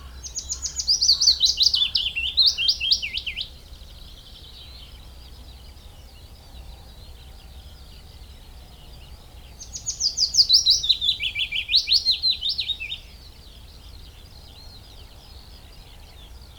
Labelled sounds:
Willow Warbler (Phylloscopus trochilus)
- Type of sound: song